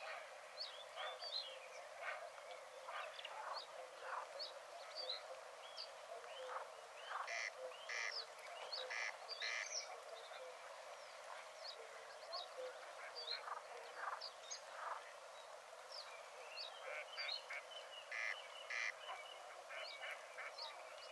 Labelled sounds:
Corn Crake (Crex crex)
- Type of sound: song